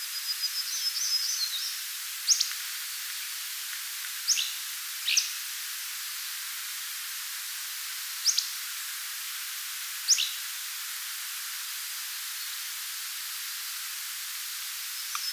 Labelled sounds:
Hammond's Flycatcher (Empidonax hammondii)
- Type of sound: song